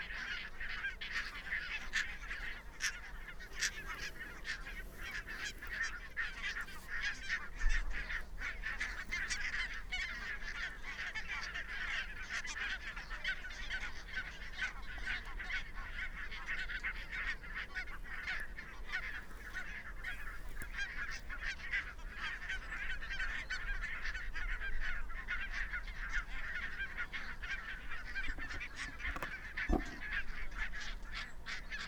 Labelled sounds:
Barnacle Goose (Branta leucopsis)